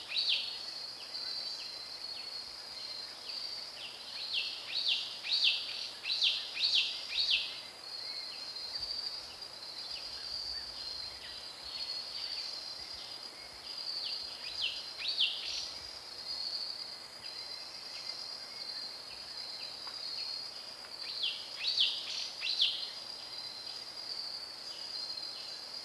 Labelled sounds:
Yellow-green Grosbeak (Caryothraustes canadensis)
- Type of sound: dawn song